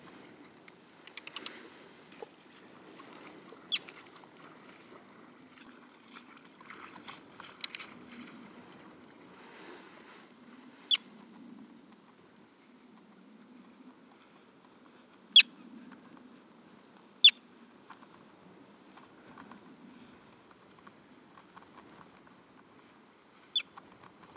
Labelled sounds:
Arctic Tern (Sterna paradisaea)
- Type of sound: call
- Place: Allaikhovsky District, Sakha Republic, Russian Federation
- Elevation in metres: 10
- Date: 2017-07-08 16:00